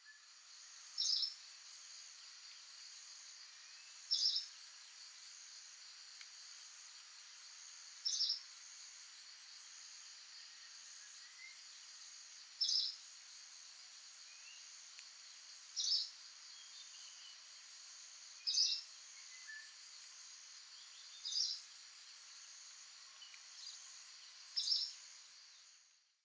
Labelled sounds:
Two-barred Warbler (Phylloscopus plumbeitarsus)
- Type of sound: call
- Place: Vang Nam Phueng, Vientiane Prefecture, Laos
- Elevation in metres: 220
- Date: 2021-10-17 06:30